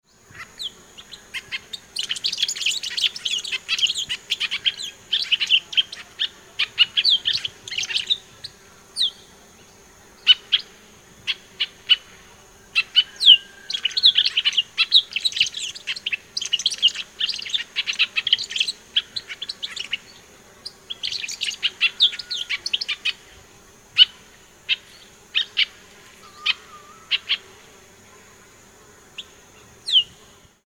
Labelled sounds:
Elegant Euphonia (Chlorophonia elegantissima)
- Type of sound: song
- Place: Tarímbaro, Michoacán, Mexico
- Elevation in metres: 2100
- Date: 2019-09-27 11:00